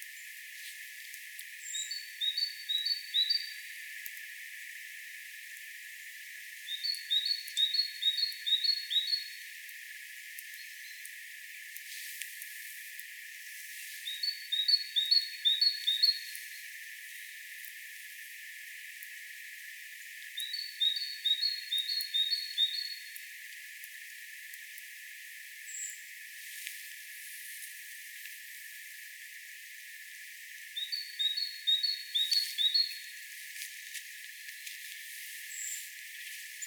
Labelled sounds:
Great Tit (Parus major)
- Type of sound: song